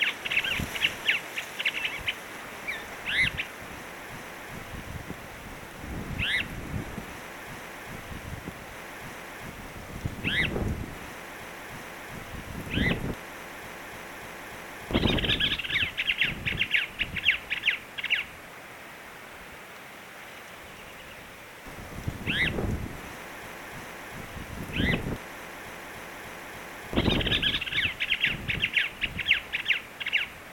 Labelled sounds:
Suiriri Flycatcher (Suiriri suiriri)
- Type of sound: call
- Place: Santana do Riacho, Minas Gerais, Brazil
- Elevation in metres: 850
- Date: 2018-03-02 07:30